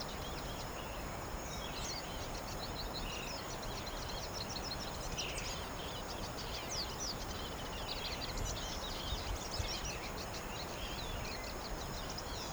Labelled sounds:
Yellow-bellied Siskin (Spinus xanthogastrus)
- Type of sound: song